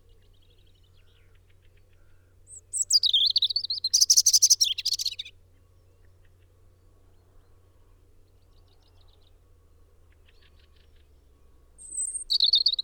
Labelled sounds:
European Robin (Erithacus rubecula)
- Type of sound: song